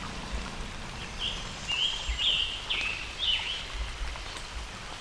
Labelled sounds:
Scarlet Tanager (Piranga olivacea)
- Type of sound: song
- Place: Shawnee State Forest, Scioto County, Ohio, United States
- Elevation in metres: 180
- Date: 2018-05-05 07:30